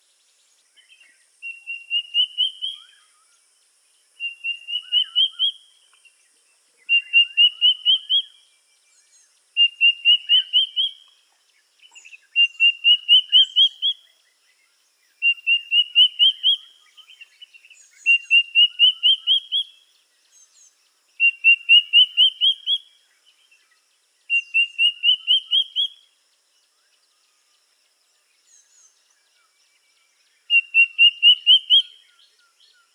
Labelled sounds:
Square-tailed Drongo-Cuckoo (Surniculus lugubris)
- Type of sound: song
- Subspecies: barussarum
- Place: Pak Sha O, Sai Kung District, New Territories, Hong Kong, China
- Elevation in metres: 70
- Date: 2021-05-11 07:00